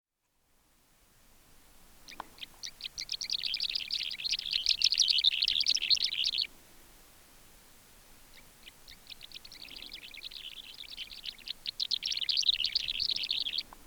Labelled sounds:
Mediterranean Short-toed Lark (Alaudala rufescens)
- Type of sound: call, flight call, song
- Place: Isla de Lanzarote (near Soo, Lanzarote), Las Palmas, Canary Islands, Spain
- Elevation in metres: 110
- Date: 2022-10-16 19:00